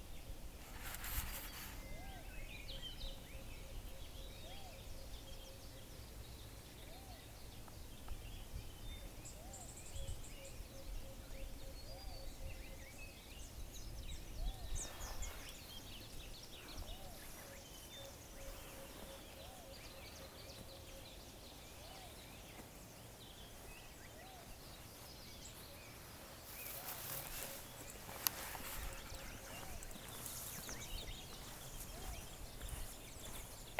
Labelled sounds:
Island Thrush (Turdus poliocephalus)